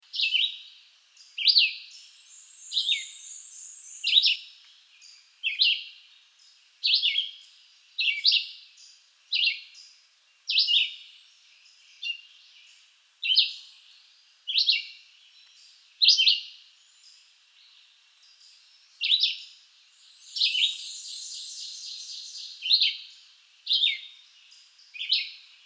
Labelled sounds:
Red-eyed Vireo (Vireo olivaceus)
- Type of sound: song
- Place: Swift Camp Creek Trail, Daniel Boone N.F., Kentucky, United States
- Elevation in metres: 340
- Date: 2023-05-14 09:13